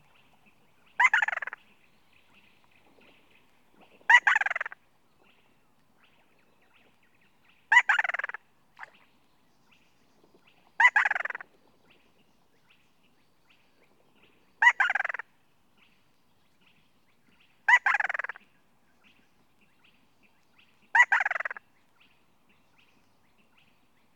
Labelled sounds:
Little Crake (Zapornia parva)
- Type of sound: call
- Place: Värstamaden, Kvismaren, Örebro Municipality, Örebro län, Sweden
- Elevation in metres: 20
- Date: 2020-05-28 22:53
- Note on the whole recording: Female calls from the reed, recorded at short distance. This is another bird than XC566048. There were at least three of them in this area